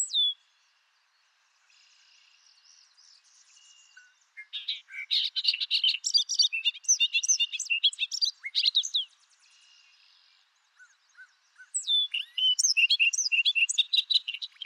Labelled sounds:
Bobolink (Dolichonyx oryzivorus)
- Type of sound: song